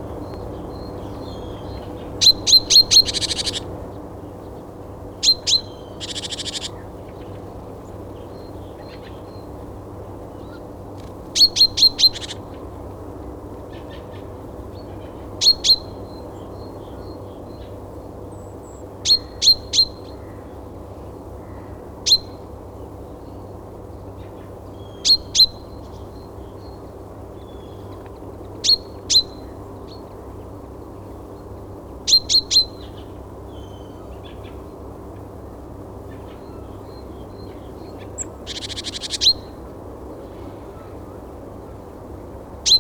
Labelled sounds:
Great Tit (Parus major)
- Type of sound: call